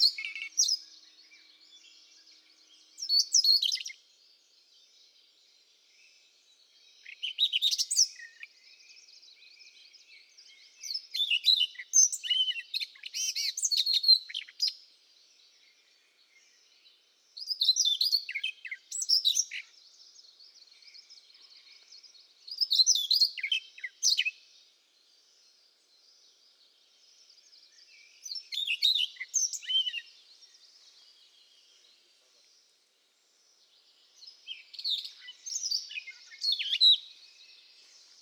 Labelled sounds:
Siberian Rubythroat (Calliope calliope)
- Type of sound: song